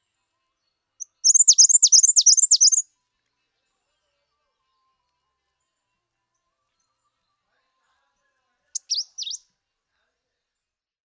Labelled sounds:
Blyth's Leaf Warbler (Phylloscopus reguloides)
- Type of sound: song